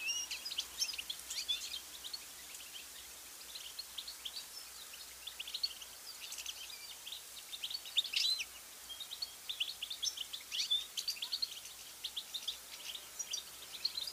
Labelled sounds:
European Goldfinch (Carduelis carduelis)